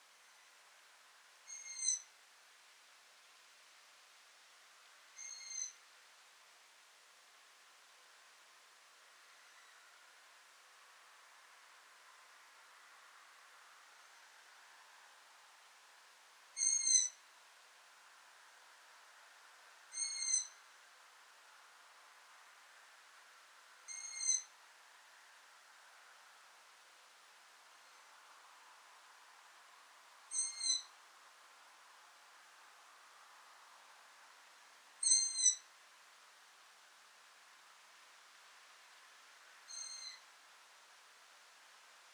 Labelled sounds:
Long-eared Owl (Asio otus)
- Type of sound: call